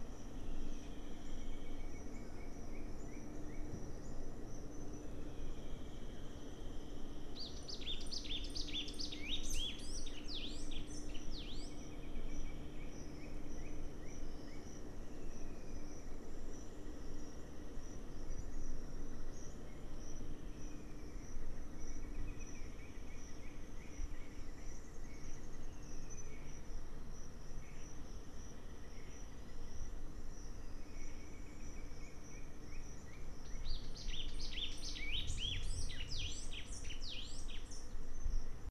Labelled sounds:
Grey-headed Tanager (Eucometis penicillata)
- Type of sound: song